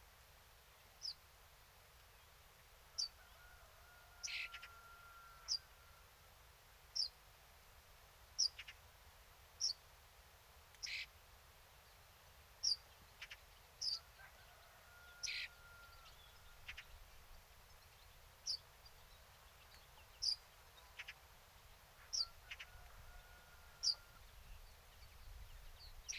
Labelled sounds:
Corn Bunting (Emberiza calandra)
- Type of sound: call